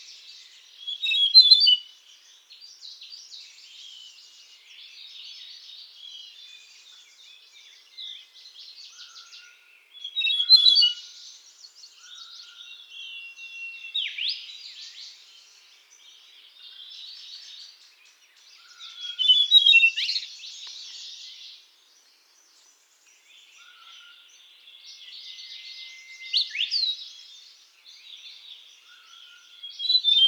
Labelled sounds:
White-tailed Robin (Myiomela leucura)
- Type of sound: song